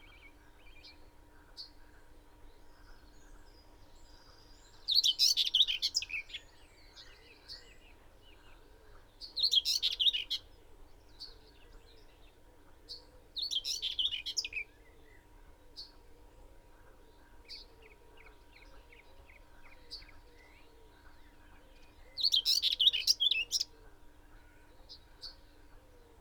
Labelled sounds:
Common Whitethroat (Curruca communis)
- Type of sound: song